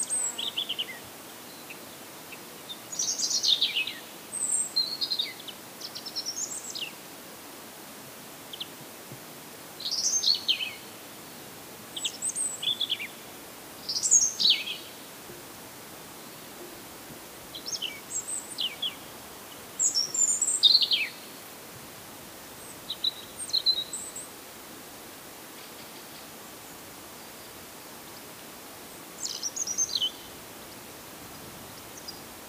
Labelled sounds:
European Robin (Erithacus rubecula)
- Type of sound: song